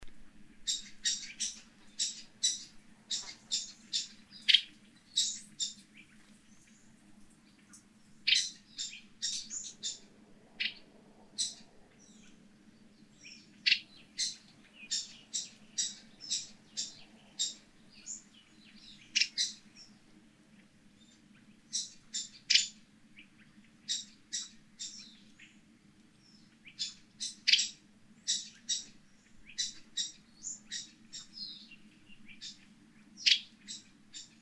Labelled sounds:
Golden-cheeked Woodpecker (Melanerpes chrysogenys)
- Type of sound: call
- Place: SE of Sayulita Nayarit Mexico, Mexico
- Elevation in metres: 40
- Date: 2008-12-17
- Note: bird foraging in trees